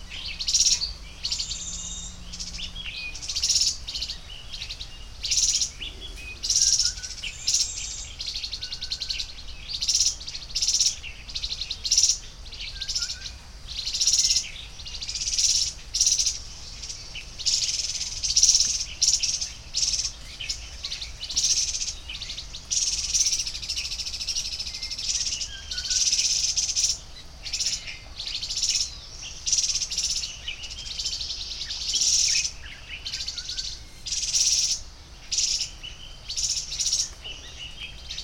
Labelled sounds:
Huet's Fulvetta (Alcippe hueti)
- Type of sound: call